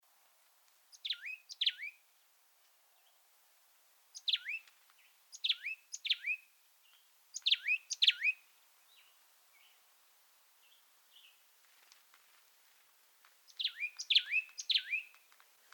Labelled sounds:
Oak Titmouse (Baeolophus inornatus)
- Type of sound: call
- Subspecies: affabilis
- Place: Santa Ana River Valley, San Bernardino Mountains, United States
- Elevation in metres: 1700
- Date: 2000-06-01 10:00
- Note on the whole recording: individual No 3 recorded on this date; Middle Control Road